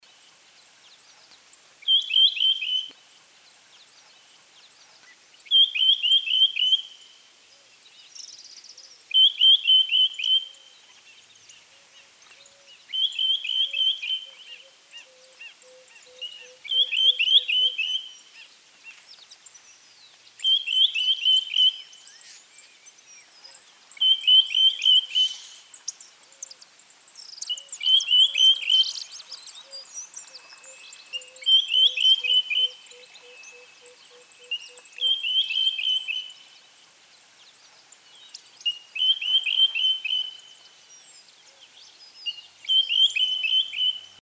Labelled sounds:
White-browed Scrub Robin (Cercotrichas leucophrys)
- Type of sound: song
- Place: near Oloololo Gate, Masai Mara, Narok County, Kenya
- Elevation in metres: 1700
- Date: 2018-11-26 08:34